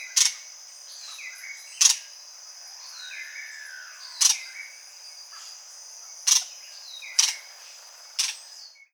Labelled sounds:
Lineated Foliage-gleaner (Syndactyla subalaris)
- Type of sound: call
- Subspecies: subalaris
- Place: Septimo Paraiso, Mindo, Pichincha, Ecuador
- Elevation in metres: 1400
- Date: 2017-09-22 17:30